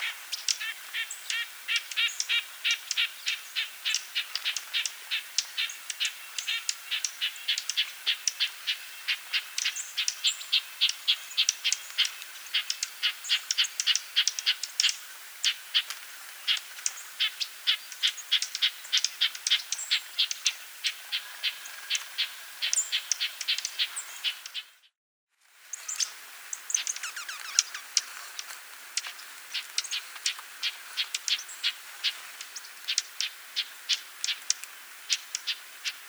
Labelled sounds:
Dark-eyed Junco (Junco hyemalis)